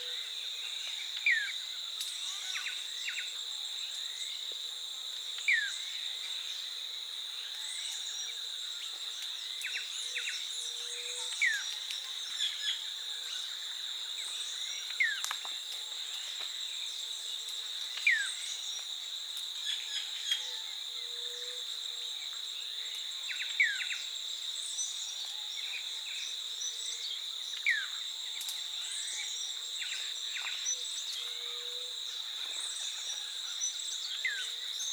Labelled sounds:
Large Elaenia (Elaenia spectabilis)
- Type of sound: call